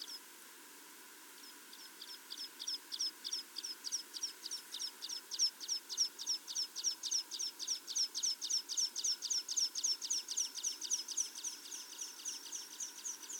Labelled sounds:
Water Pipit (Anthus spinoletta)
- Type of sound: song